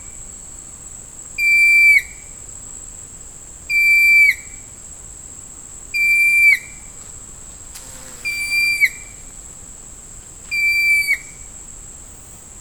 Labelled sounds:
Rufous-crowned Antpitta (Pittasoma rufopileatum)
- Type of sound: song